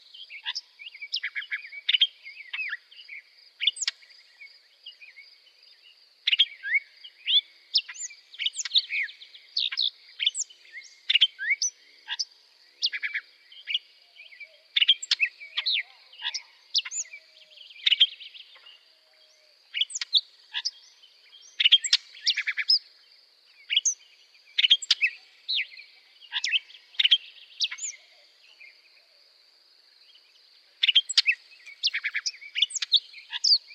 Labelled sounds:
Hooded Oriole (Icterus cucullatus)
- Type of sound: dawn song